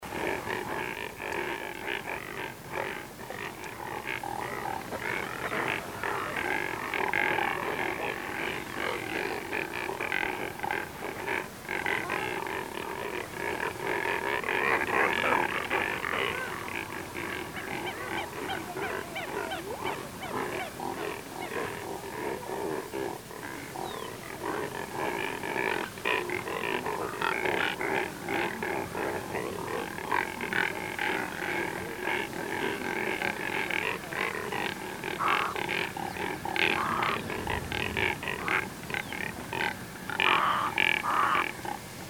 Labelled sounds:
Neotropic Cormorant (Nannopterum brasilianum)
- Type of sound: call
- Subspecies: brasilianum
- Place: Salta: La Lagunilla, Argentina
- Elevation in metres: 1250
- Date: 2017-03-12 15:33
- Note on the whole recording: Calls from hundreds of birds on the lake